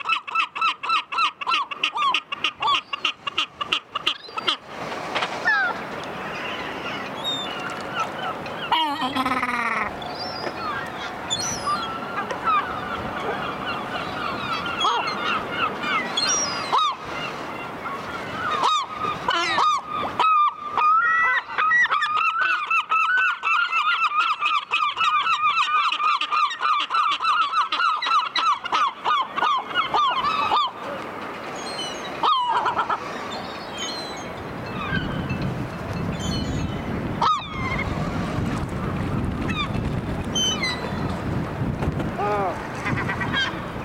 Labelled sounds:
European Herring Gull (Larus argentatus)